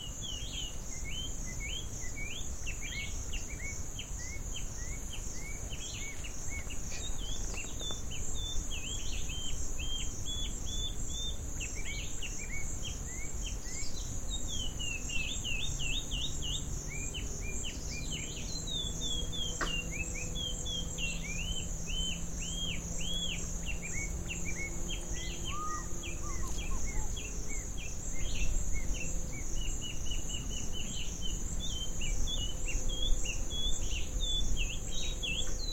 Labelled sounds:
Bearded Scrub Robin (Cercotrichas quadrivirgata)
- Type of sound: song
- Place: Brindavan River Camp, Zambezi River, Zambia
- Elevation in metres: 360
- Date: 2015-07-13 15:30